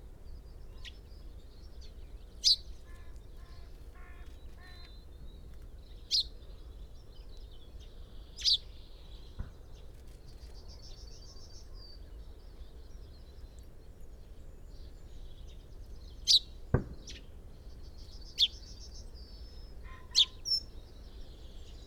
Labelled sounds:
Eurasian Tree Sparrow (Passer montanus)
- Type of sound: call